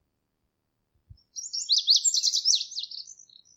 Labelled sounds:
Lazuli Bunting (Passerina amoena)
- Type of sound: song
- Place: Woodland, Yolo County, California, United States
- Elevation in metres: 10
- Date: 2016-07-09 08:30